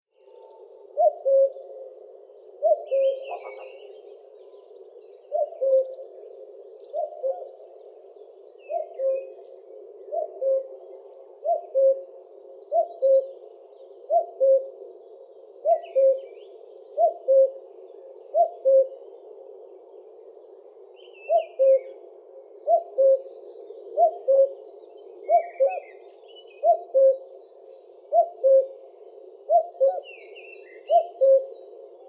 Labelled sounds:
Common Cuckoo (Cuculus canorus)
- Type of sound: song
- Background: Merel)
- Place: Waharday, Luxembourg, Belgium
- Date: 2007-05-13 08:00